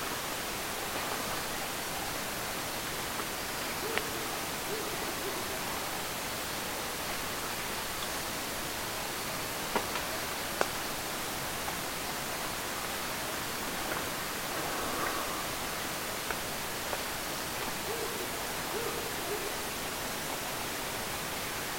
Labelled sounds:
African Wood Owl (Strix woodfordii)
- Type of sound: call